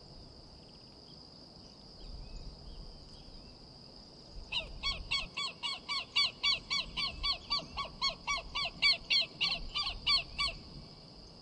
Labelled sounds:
Southern Lapwing (Vanellus chilensis)